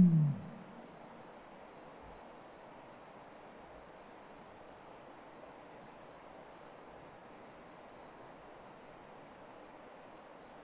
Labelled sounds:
Blakiston's Fish Owl (Bubo blakistoni)
- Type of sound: duet